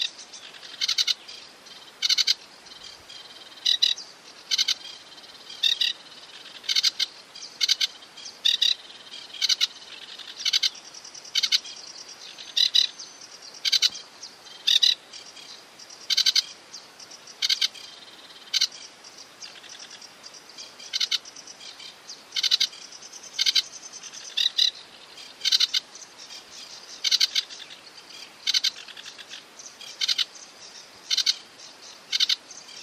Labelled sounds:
Sedge Warbler (Acrocephalus schoenobaenus)
- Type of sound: call